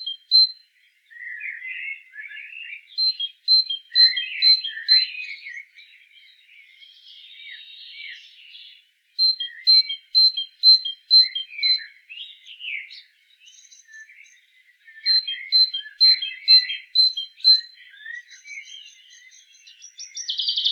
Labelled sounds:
Great Tit (Parus major)
- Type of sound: song